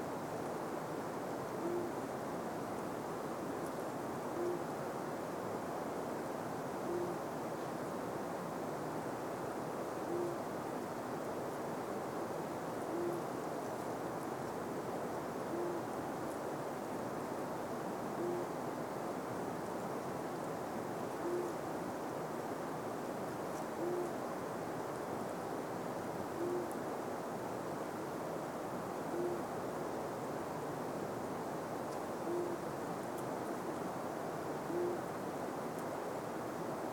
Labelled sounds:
Long-eared Owl (Asio otus)
- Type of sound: song